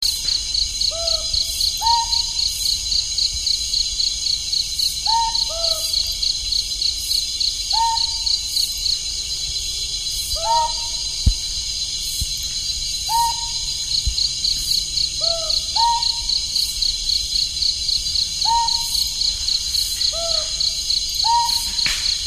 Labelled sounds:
Little Sumba Hawk-Owl (Ninox sumbaensis)
- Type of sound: song
- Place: Sumba - forest patch km 51, Indonesia
- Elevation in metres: 650
- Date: 2016-04-22 21:00